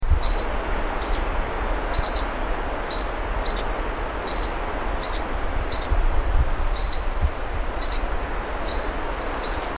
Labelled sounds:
Yellow-faced Parrotlet (Forpus xanthops)
- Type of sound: alarm calls?
- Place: Balsas, Amazonas, Peru
- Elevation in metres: 850
- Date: 2006-10-02 11:30
- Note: Two birds, alarmed